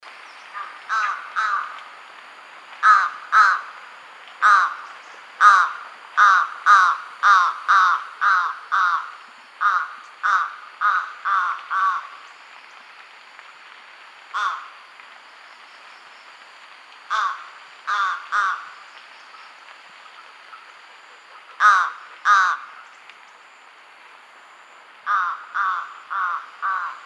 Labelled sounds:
Slender-billed Crow (Corvus enca)
- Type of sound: flight call
- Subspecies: compilator
- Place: Teupah Selatan, Kabupaten Simeulue, Aceh, Indonesia
- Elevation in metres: 60
- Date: 2019-09-01 06:51